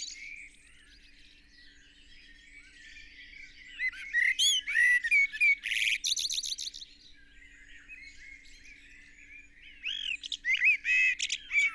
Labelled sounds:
Common Blackbird (Turdus merula)
- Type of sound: song